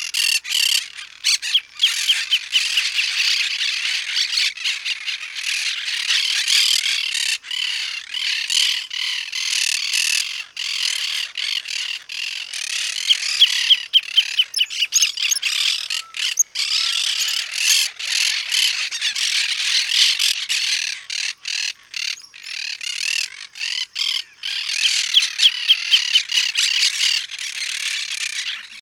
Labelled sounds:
Monk Parakeet (Myiopsitta monachus)
- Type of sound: call